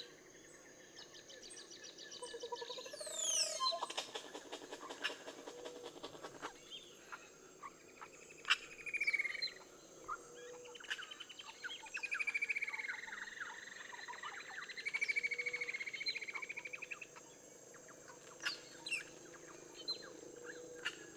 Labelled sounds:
Crested Oropendola (Psarocolius decumanus)